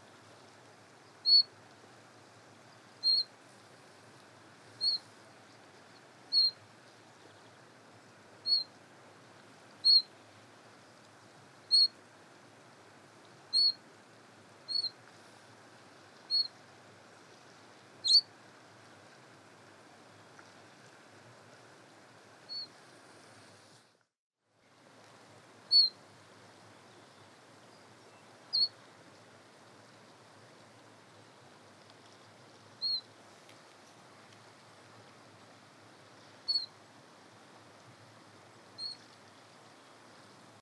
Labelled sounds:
Common Chiffchaff (Phylloscopus collybita)
- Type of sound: call